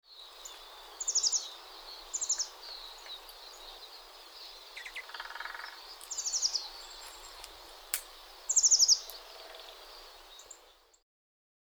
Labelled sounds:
Eurasian Blue Tit (Cyanistes caeruleus)
- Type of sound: call
- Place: Gmina Lipowiec Kościelny, mławski, mazowieckie, Poland
- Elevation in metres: 170
- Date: 2017-03-05 08:30